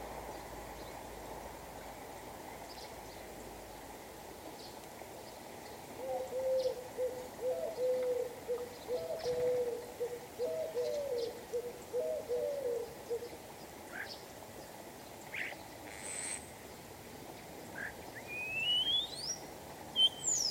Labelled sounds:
Common Starling (Sturnus vulgaris)